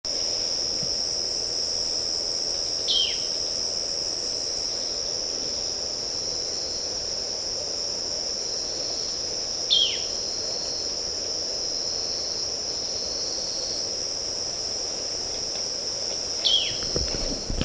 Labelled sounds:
Golden-headed Manakin (Ceratopipra erythrocephala)
- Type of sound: call
- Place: Bosque de Tapir - Puerto Santander, Amazonas, Colombia
- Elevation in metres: 260
- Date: 2022-02-18 14:00